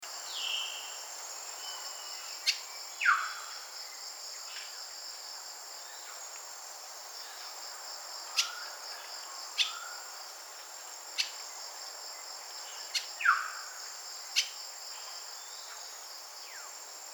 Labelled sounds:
Pacific Swallow (Hirundo tahitica)
- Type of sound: call, flight call
- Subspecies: javanica
- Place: Tioman Island, south of Juara Village, Malaysia
- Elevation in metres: 1
- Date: 2013-09-28 07:30
- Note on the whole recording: Calls, some probably in flight, of bird(s) under a bridge where breeding